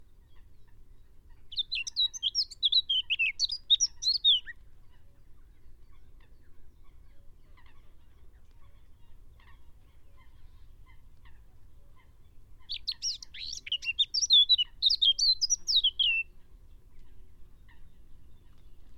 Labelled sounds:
Eurasian Blackcap (Sylvia atricapilla)
- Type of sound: song
- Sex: male
- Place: Hensies, Hainaut, Wallonie, Belgium
- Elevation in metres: 20
- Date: 2020-05-09 11:45
- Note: Not edited. Telinga Pro 5 + Mixpre 3